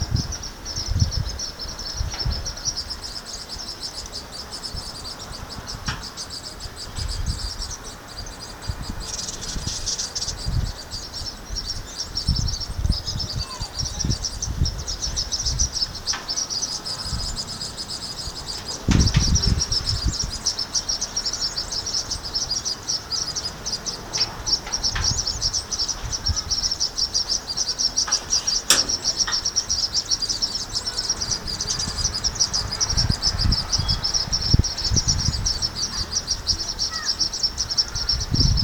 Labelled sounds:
Bronze Mannikin (Spermestes cucullata)
- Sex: female, male
- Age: adult
- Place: Limawa (by the banks of the Benue) Jimeta, Adamawa, Nigeria
- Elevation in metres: 160
- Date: 2020-11-26 15:30